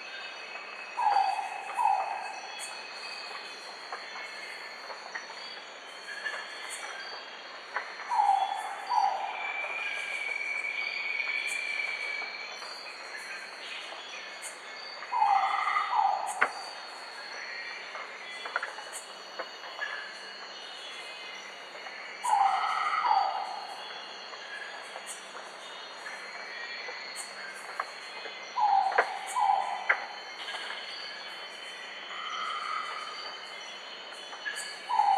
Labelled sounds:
Papuan Boobook (Ninox theomacha)
- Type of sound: song